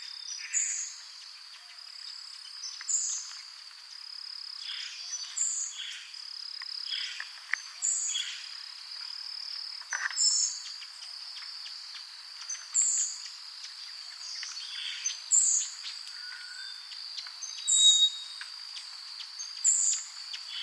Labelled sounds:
Long-tailed Bush Warbler (Locustella caudata)
- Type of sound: call
- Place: New Bataan, Compostela Valley, Davao Region, Philippines
- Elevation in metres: 1100
- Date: 2016-03-28 07:00